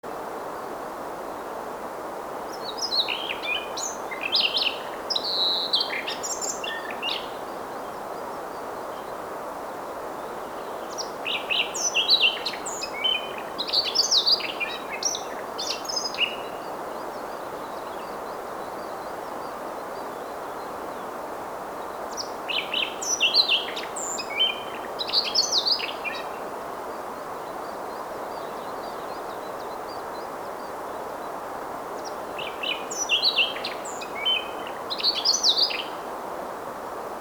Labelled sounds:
Siberian Rubythroat (Calliope calliope)
- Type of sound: song
- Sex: male
- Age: adult
- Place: Momskiy Natsional'nyy Ulus, Sakha Republic, Russian Federation
- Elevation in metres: 420
- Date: 2021-06-16 23:00